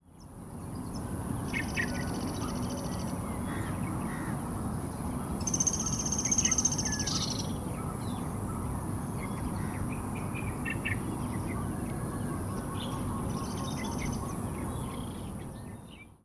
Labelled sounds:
Sunda Pygmy Woodpecker (Yungipicus moluccensis)
- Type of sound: call
- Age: adult, juvenile
- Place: Jeram, Selangor, Malaysia
- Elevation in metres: 0
- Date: 2022-11-23 08:00
- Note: adult and juv. call for each other